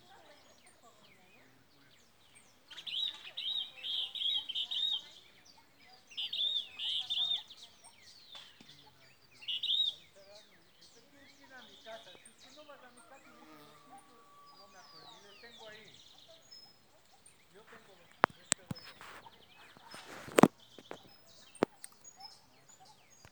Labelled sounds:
Yellow-bellied Elaenia (Elaenia flavogaster)
- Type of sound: song